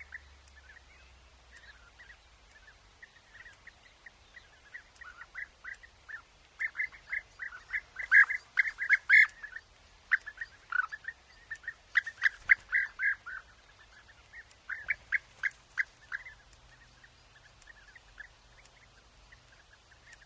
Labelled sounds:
European Bee-eater (Merops apiaster)